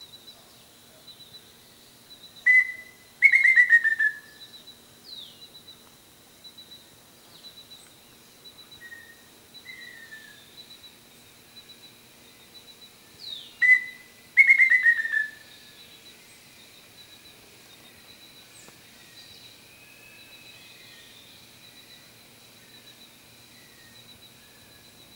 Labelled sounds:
Black-faced Antthrush (Formicarius analis)
- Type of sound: song
- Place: Cerro Humo, Sucre 600 -, Venezuela
- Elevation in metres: 900
- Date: 2003-07-30 08:30